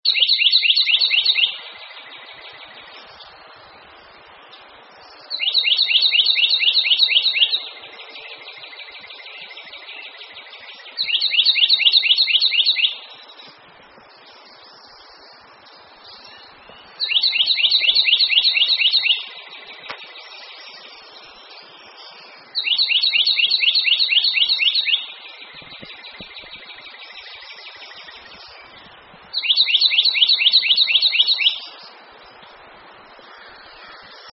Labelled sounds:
Carolina Wren (Thryothorus ludovicianus)
- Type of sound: song
- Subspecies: ludovicianus
- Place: Skidaway Island, Chatham County, GA USA, United States
- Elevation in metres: 5
- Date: 2013-05-17 13:30